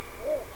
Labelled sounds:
Little Bittern (Ixobrychus minutus)
- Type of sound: song
- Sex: male
- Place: Hensies, Hainaut, Wallonie, Belgium
- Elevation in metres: 20
- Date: 2020-05-19 22:00
- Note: Extract of full sequence see XC560628 . HP Filter 500Hz, -6dB. Telinga Pro5 + Mixpre 3